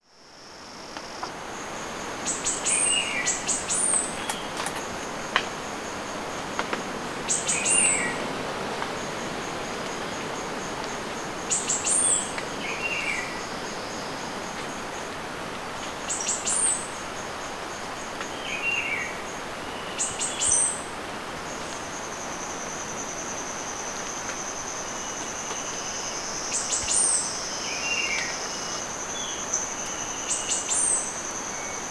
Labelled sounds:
Black-and-gold Tanager (Bangsia melanochlamys)
- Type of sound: song
- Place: Antioquia, Municipio de Yarumal, Vereda Corcovado, carretera entre el Alto de Ventanas y el Cedro, Finca Villa Nueva., Colombia
- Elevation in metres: 2100
- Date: 2013-05-23 11:15
- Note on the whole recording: Sotobosque.Reference:OHMYA _0472